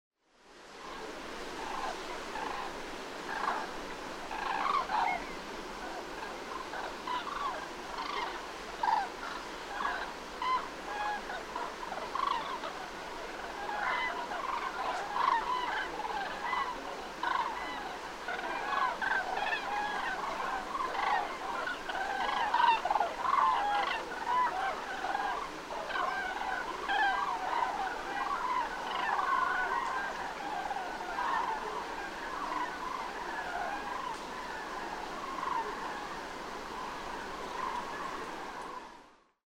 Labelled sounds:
Common Crane (Grus grus)
- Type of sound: flight call
- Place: Büllingen, Liège, Wallonie, Belgium
- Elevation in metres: 550
- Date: 2021-02-19 14:00
- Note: Groups on migration